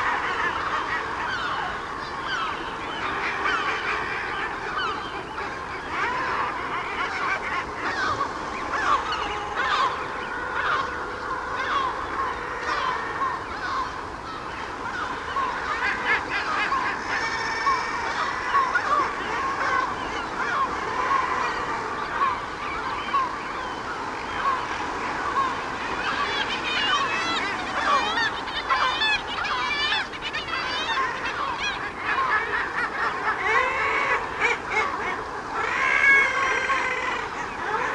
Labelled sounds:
Common Murre (Uria aalge)